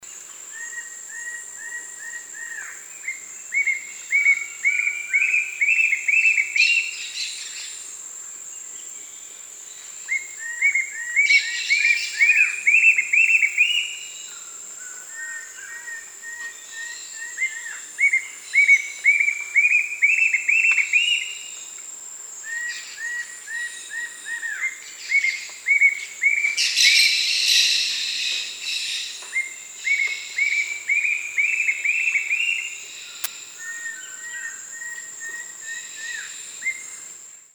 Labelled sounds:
Bright-rumped Attila (Attila spadiceus)
- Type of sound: song
- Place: Guajará-Mirim, RO. c.20 km SE of Pakaas Palafitas Lodge, Brazil
- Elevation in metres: 130
- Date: 2003-03-08 08:19
- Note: Terra firme forest, c. 25 km south of Pakaas Palafitas Lodge